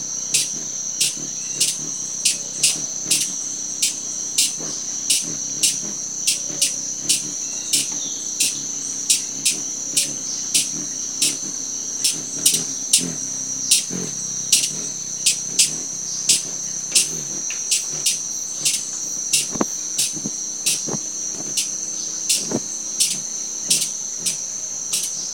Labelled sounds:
Blue-fronted Lancebill (Doryfera johannae)
- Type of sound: call